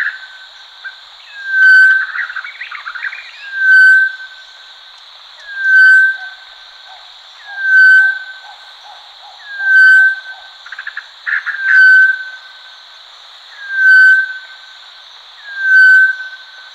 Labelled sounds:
East Coast Boubou (Laniarius sublacteus)
- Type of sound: song